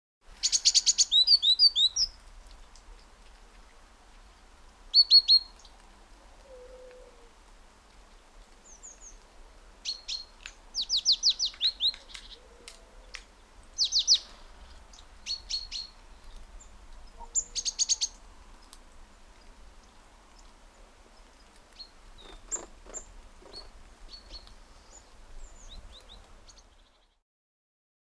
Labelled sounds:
Great Tit (Parus major)
- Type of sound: call
- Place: Gmina Dzierzgowo (near Brzozowo-Czary), mławski, mazowieckie, Poland
- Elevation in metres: 140
- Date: 2018-11-08 09:00